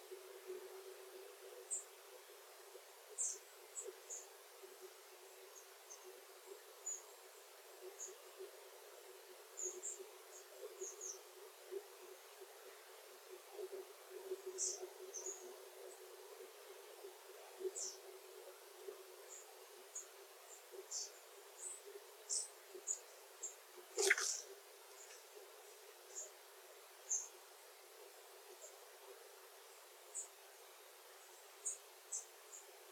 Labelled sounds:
Long-tailed Tit (Aegithalos caudatus)